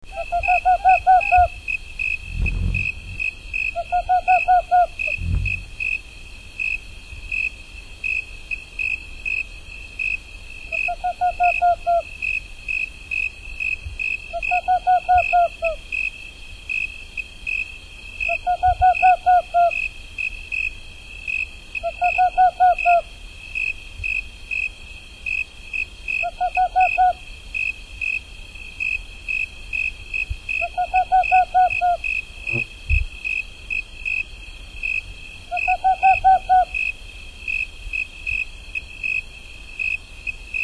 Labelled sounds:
Whiskered Screech Owl (Megascops trichopsis)
- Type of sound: song
- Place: Cottonwood Canyon, New Mexico, United States
- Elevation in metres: 1600
- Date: 2016-07-30 19:30
- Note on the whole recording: Pair. Other bird nearby but not heard in recording